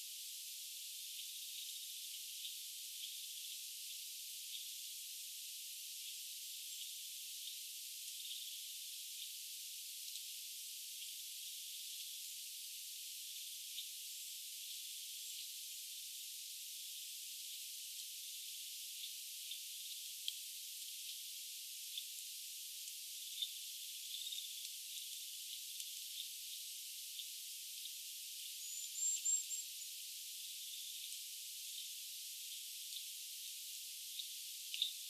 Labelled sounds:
Goldcrest (Regulus regulus)
- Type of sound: call